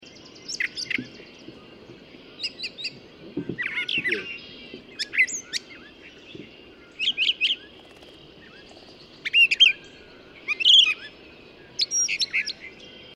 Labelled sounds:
Brown Thrasher (Toxostoma rufum)
- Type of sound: song
- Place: Pelee (near Leamington), Essex County, Ontario, Canada
- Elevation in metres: 180
- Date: 2019-05-13 20:00